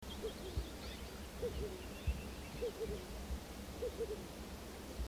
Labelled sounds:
Yellow-eyed Pigeon (Columba eversmanni)
- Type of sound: song
- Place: Muslim Cemetery, Zheltorangghy (Zhelturanga), Ile Delta, Kazakhstan
- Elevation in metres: 350
- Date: 2007-05-11 10:00
- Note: distant